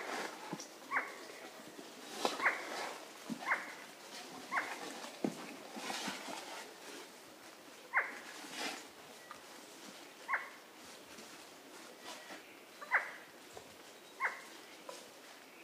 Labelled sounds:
Resplendent Quetzal (Pharomachrus mocinno)
- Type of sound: call